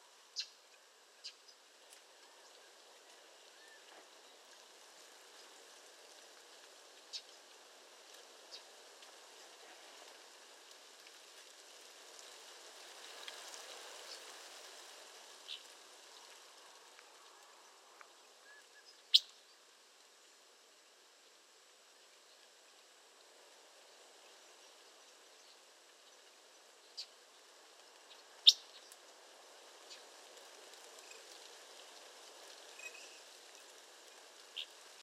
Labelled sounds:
Dickcissel (Spiza americana)
- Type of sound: call